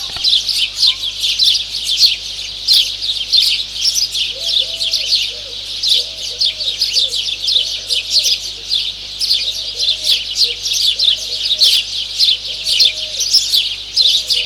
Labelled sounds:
House Sparrow (Passer domesticus)
- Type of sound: song
- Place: Province d'Errachidia, Drâa-Tafilalet, Morocco
- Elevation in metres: 750
- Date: 2014-03-25 06:00
- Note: Dawn chorus of over a 100 House Sparrows present